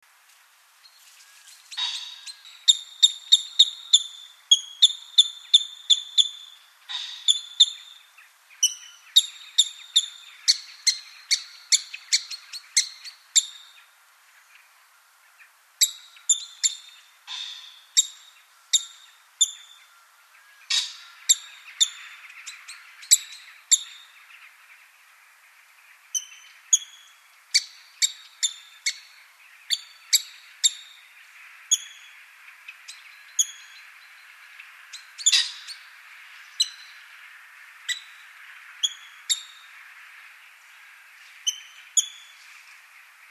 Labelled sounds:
Water Rail (Rallus aquaticus)
- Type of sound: call
- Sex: female, male
- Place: Laarne, East Flanders, Flemish Region, Belgium
- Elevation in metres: 4
- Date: 2006-10-30 15:00
- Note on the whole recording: Locatie: Kalkense Meersen, Molenmeers, oude scheldearm met rietvegetatie